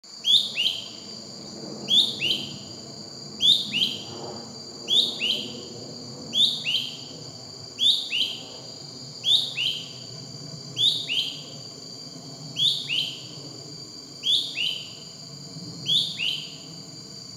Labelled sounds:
Malaysian Hawk-Cuckoo (Hierococcyx fugax)
- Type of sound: call
- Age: adult
- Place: Johor, Panti Forest Reserve, Bunker Trail, cKm5, Malaysia
- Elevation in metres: 50
- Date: 2019-02-20 14:44